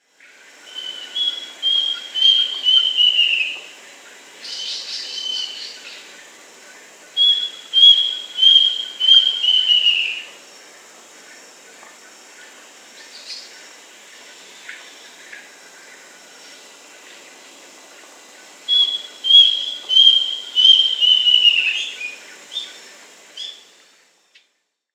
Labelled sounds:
Plaintive Cuckoo (Cacomantis merulinus)
- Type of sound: song
- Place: Trail to Krung Ching Waterfall, Khao Luang National Park, Thailand
- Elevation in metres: 300
- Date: 2016-04-20 09:00